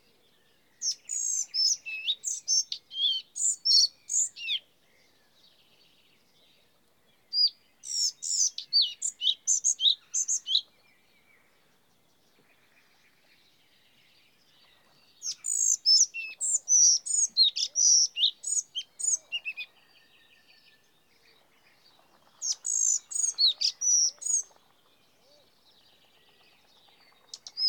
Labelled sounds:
Collared Flycatcher (Ficedula albicollis)
- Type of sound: song
- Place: Brissund, Gotland, Sweden
- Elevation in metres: 0
- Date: 2015-05-24 06:16
- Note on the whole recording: Song from a bird in a garden very close to the sea